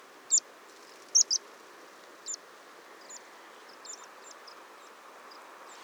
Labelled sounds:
Meadow Pipit (Anthus pratensis)
- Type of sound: call, flight call
- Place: Ouessant, Finistère, Bretagne, France
- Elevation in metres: 20
- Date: 2020-08-16 09:00